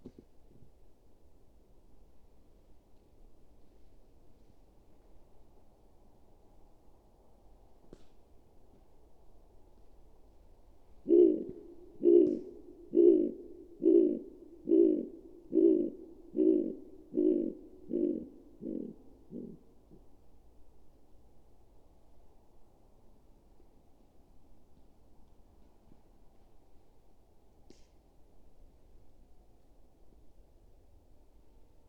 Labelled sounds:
Great Grey Owl (Strix nebulosa)
- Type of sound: song